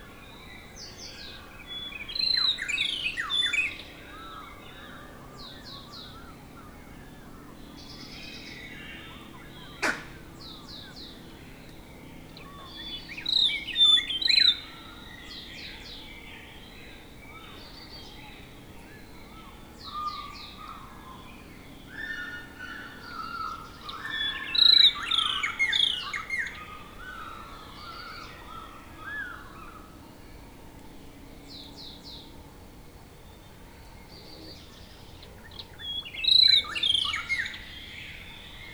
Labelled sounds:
White-browed Robin-Chat (Cossypha heuglini)